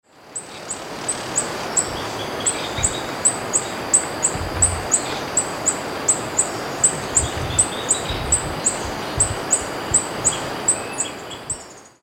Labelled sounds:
Tawny-bellied Hermit (Phaethornis syrmatophorus)
- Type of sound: song
- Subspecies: syrmatophorus
- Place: Carchi: Maldonado road, Ecuador
- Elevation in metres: 1550
- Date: 2002-02-02 06:25